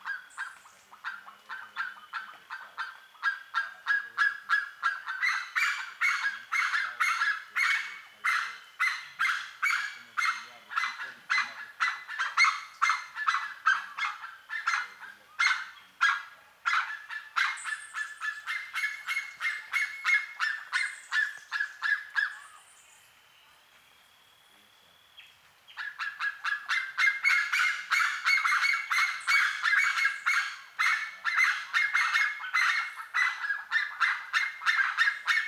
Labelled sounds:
Band-tailed Guan (Penelope argyrotis)
- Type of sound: call